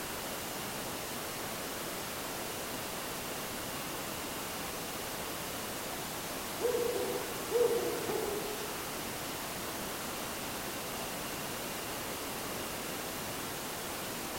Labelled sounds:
African Wood Owl (Strix woodfordii)
- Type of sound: call